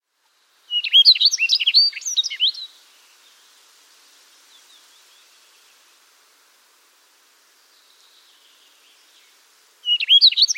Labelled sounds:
Rustic Bunting (Emberiza rustica)
- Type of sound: song
- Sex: male
- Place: Kolari, Tunturi Lapland, Lapland, Finland
- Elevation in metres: 180
- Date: 2017-06-19 05:00